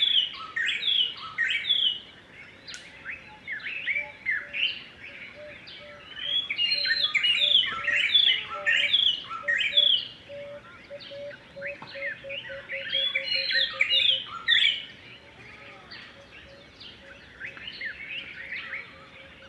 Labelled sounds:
White-browed Robin-Chat (Cossypha heuglini)
- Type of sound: song